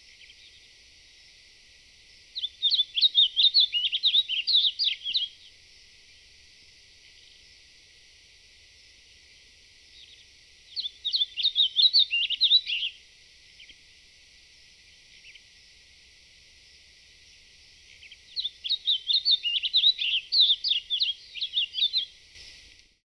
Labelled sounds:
Masked Yellowthroat (Geothlypis aequinoctialis)
- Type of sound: song